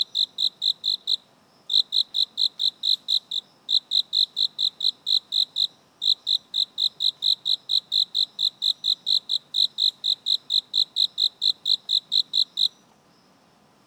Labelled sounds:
Japanese burrowing cricket (Velarifictorus micado)
- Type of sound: calling song